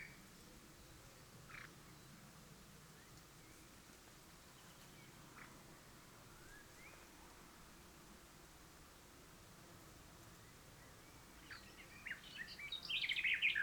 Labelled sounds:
Garden Warbler (Sylvia borin)